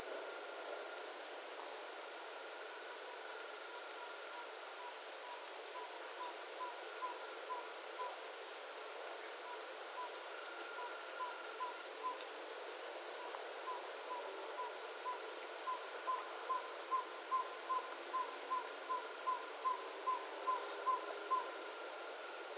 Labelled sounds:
Unspotted Saw-whet Owl (Aegolius ridgwayi)
- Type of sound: song
- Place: Huitepec Ecological Reserve, Chiapas, Mexico
- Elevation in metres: 2200
- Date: 2006-01-08 20:00
- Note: Bird not seen. Response to playback. Not very loud